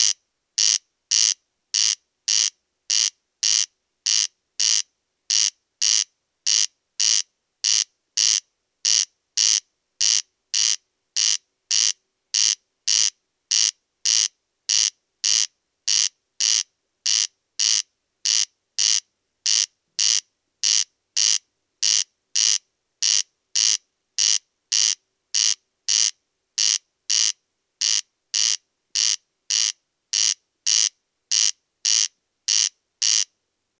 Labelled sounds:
Corn Crake (Crex crex)
- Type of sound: Song